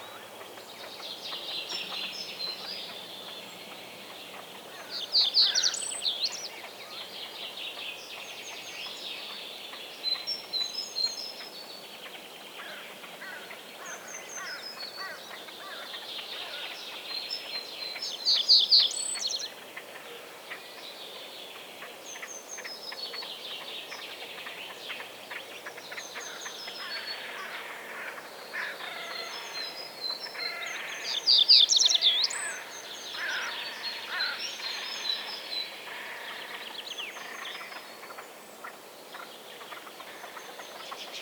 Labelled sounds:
Common Reed Bunting (Emberiza schoeniclus)